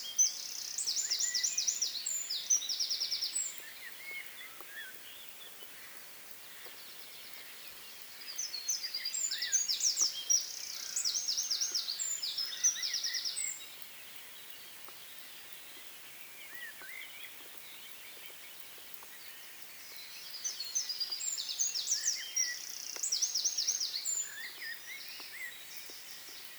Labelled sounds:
Eurasian Wren (Troglodytes troglodytes)
- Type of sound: song